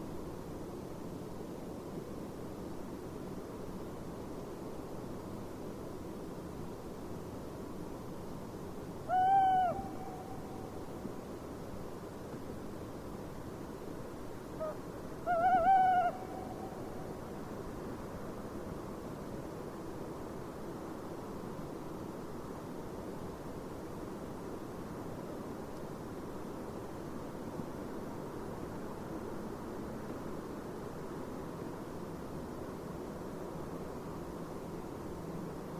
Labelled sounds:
Tawny Owl (Strix aluco)
- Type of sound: song